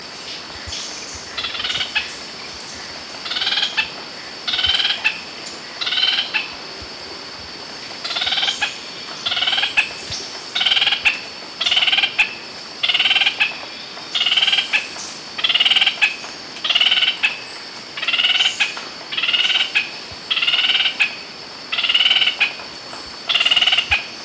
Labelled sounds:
McConnell's Spinetail (Synallaxis macconnelli)
- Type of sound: song
- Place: El Pauji road, Bolivar, Venezuela
- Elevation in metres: 750
- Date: 2002-07-31 09:30
- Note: ID certainty 100%. (Archiv. tape 156 side B track 29 seq. A)